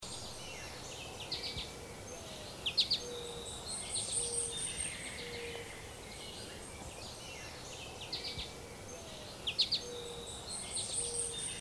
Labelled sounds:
American Goldfinch (Spinus tristis)
- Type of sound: flight call
- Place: Harmony (near Ashville), Chautauqua County, New York, United States
- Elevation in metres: 440
- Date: 2016-05-22 08:33
- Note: The chip note heard is from an American Yellow Warbler